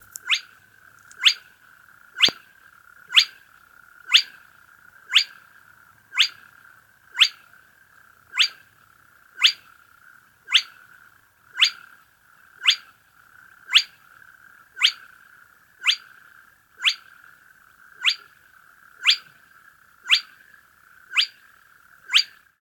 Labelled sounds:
Spotted Crake (Porzana porzana)
- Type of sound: song
- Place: Stoczek Łukowski (near Zgórznica), łukowski, Lubelskie, Poland
- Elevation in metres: 180
- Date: 2016-03-01 21:30